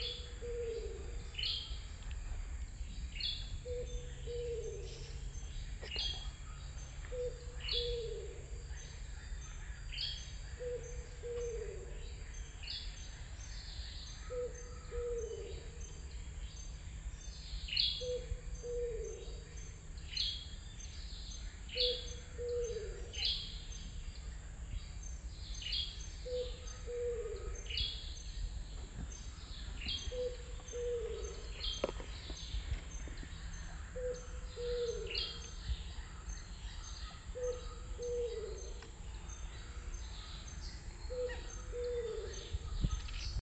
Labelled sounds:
Bornean Ground Cuckoo (Carpococcyx radiceus)
- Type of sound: call
- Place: Lower Kinabatangan River, Sabah, Borneo, Malaysia
- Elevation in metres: 10
- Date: 2022-09-13 17:30